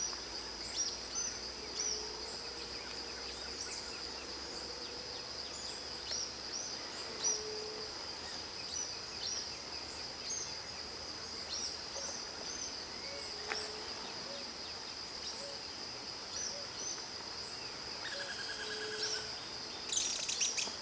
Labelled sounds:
Minas Gerais Tyrannulet (Phylloscartes roquettei)
- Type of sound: song